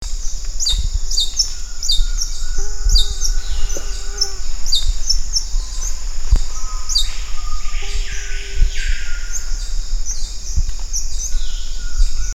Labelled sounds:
White-bearded Hermit (Phaethornis hispidus)
- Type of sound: call
- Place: Cocha Cashu, Madre de Dios, Peru
- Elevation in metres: 300